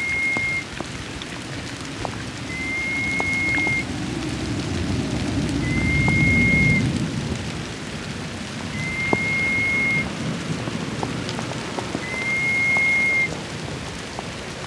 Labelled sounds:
Bicolored Antpitta (Grallaria rufocinerea)
- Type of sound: song